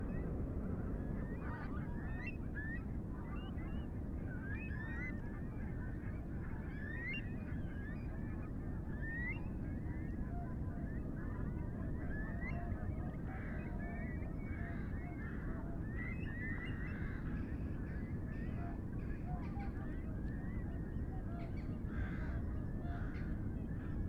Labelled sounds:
Eurasian Curlew (Numenius arquata)
- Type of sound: call, flight call
- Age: adult
- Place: Budle Bay, Northumberland, England, United Kingdom
- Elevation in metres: 0
- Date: 2019-11-06 07:24
- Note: Curlew call ... not filtered ... parabolic ... background noise